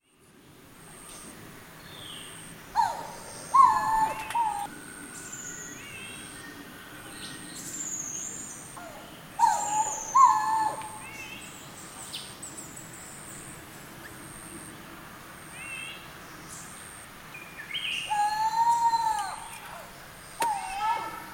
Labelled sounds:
Coral-billed Ground Cuckoo (Carpococcyx renauldi)
- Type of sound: call, song
- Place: Khao Yai National Park, Nakhon Ratchasima, Thailand
- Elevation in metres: 750
- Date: 2014-03-10 07:30
- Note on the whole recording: There were birds on each side of the road and I was in between them. I suspect it was territorial calls as the birds are soon to breed. On the right side were 2 birds seen and on the left another 2